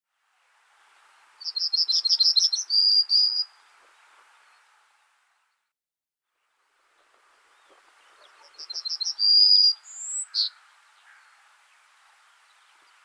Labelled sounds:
Yellowhammer (Emberiza citrinella)
- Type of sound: song
- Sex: male
- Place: Gmina Szreńsk (near Kobuszyn), mławski, mazowieckie, Poland
- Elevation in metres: 110
- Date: 2015-03-08 06:30